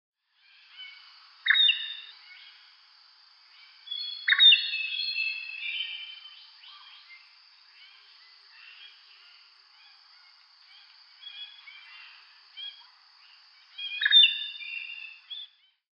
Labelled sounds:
Andaman Woodpecker (Dryocopus hodgei)
- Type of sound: call
- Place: Road to Chidya Tapu, South Andaman County, Andaman and Nicobar Islands, India
- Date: 2017-04-24 17:00